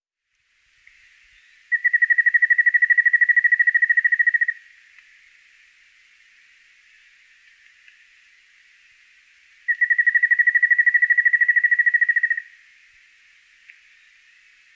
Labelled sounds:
Chestnut Antpitta (Grallaria blakei)
- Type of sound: song
- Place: Carpish Tunnel, Huánuco, Peru
- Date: 2008-07-31 10:00
- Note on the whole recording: ID certainty 100%. (Archiv. tape 534 side A track 136 seq. A)